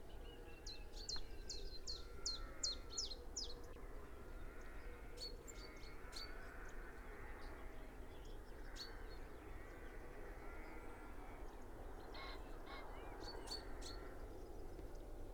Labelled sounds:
Common Chiffchaff (Phylloscopus collybita)
- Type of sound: song
- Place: Ryedale District (near West Lutton), North Yorkshire, England, United Kingdom
- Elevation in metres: 100
- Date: 2017-04-01 07:18